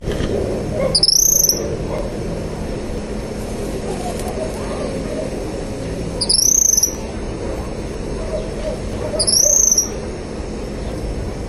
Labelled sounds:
Tropical Kingbird (Tyrannus melancholicus)
- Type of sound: song
- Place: Salto, Salto, Uruguay
- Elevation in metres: 40
- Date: 2011-03-16 18:00